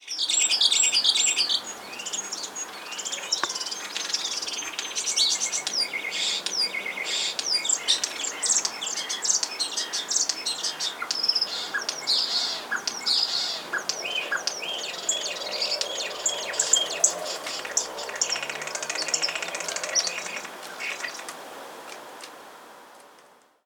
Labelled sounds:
Common Starling (Sturnus vulgaris)
- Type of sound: song
- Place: Great Britain (near Dagenham), Greater London, England, United Kingdom
- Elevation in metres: 30
- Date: 2020-04-11 16:00